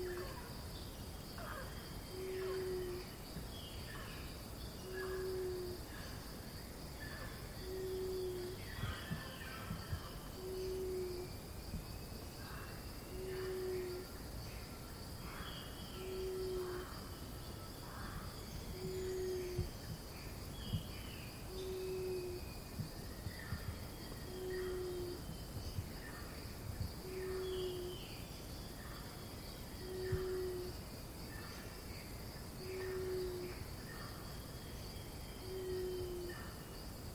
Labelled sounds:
Ruddy Quail-Dove (Geotrygon montana)
- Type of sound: song